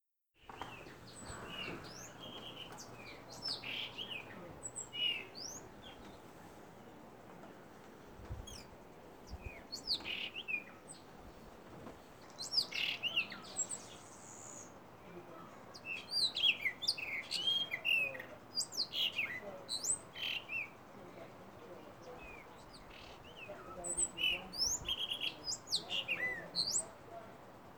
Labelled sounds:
Cape Rock Thrush (Monticola rupestris)
- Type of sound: call, song
- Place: Walter Sisulu Botanical Garden, Roodepoort, City of Johannesburg Metropolitan Municipality, Gauteng, South Africa
- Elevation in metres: 1580
- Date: 2016-08-10 14:00
- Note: The recording was not modified significantly. Background species being a Southern Masked Weaver (Ploceus velatus) can be heard at 14 seconds into recording. Some intermittent people voices in the background can be heard here and there. At the time of recording, the three Cape Rock Thrush birds were about 5 meters away from the microphone, so can be heard loud and clear. Habitat: Near rocky outlays and next to mountainous region. More specifically a mix of 3 Cape Rock Thrushes (possible both male and female) was sitting on rock-like side roof at entrance of the only building (a restaurant) in the Walter Sisulu Botanical Garden in Roodepoort, Gauteng, South Africa. The rest of the immediate habitat is lawn and large trees with thick bush vegetation surrounding the immediate vicinity. Mountain cliffs are less than 300 meters from the Eagles Fare Restaurant. These lovely birds were sitting between some branches and the rock like side roof at entrance of restaurant about 5 meters from the ground. Behavior: Some minimal exaggerated posturing, followed by a short flight chase where 3 to 4 of these Thrushes flew from the rock-like roof ledge over to a large White Stinkwood tree with no leaves as it is currently the winter months at the time of this sound recording. Plumage: Healthy birds in good condition. They have been frequenting the restaurant area the past 4 weeks (since July 2016)